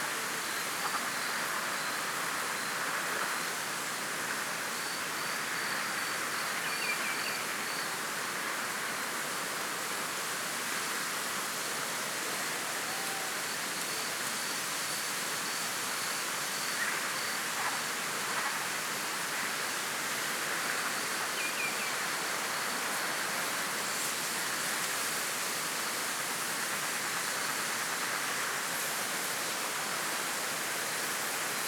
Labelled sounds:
Common Greenshank (Tringa nebularia)
- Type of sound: nocturnal flight call